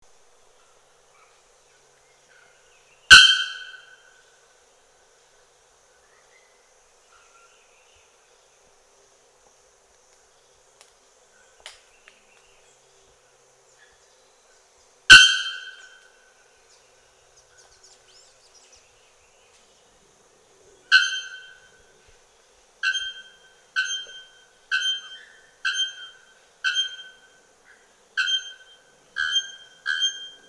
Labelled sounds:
Bare-throated Bellbird (Procnias nudicollis)
- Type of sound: song
- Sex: male
- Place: São Miguel Arcanjo, São Paulo, Brazil
- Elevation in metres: 800
- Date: 2014-10-20 11:30
- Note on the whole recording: FCF01343 - Fonoteca Casa da Floresta